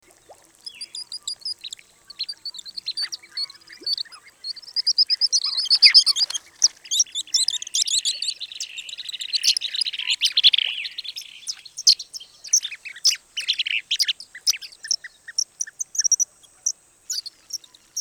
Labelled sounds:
White-rumped Sandpiper (Calidris fuscicollis)
- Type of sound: call
- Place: Puerto Hamburgo, Riberalta, Beni, Bolivia
- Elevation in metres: 130
- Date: 2013-08-30 16:00
- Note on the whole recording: natural vocalization; calls from a flock of 15 or so birds in flight